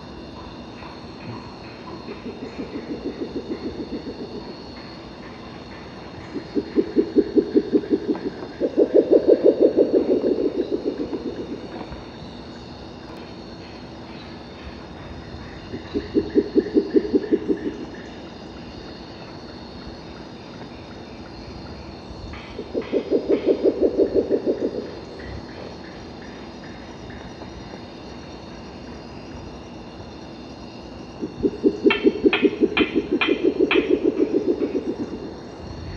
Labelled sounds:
Spectacled Owl (Pulsatrix perspicillata)
- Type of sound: song